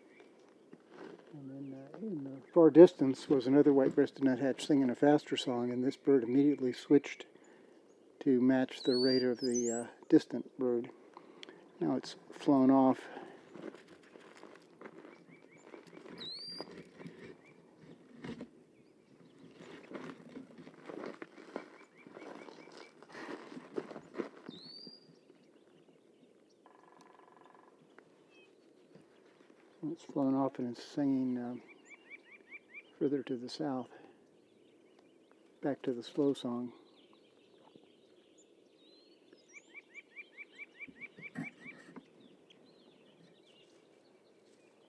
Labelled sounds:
White-breasted Nuthatch (Sitta carolinensis)